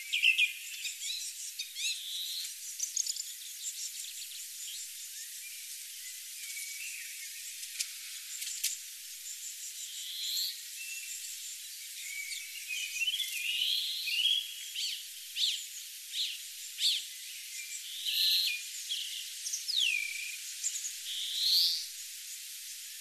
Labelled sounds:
Song Thrush (Turdus philomelos)
- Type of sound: song